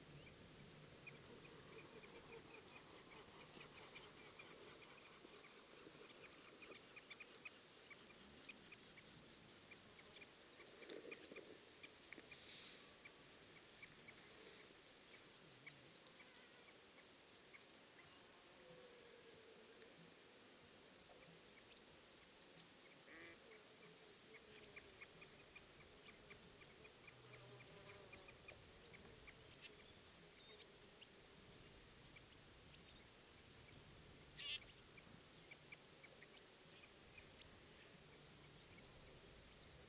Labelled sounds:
Pallas's Sandgrouse (Syrrhaptes paradoxus)
- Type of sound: flight call
- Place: Zavkhan, Uvs, Mongolia
- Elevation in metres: 1100
- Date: 2022-09-05 18:30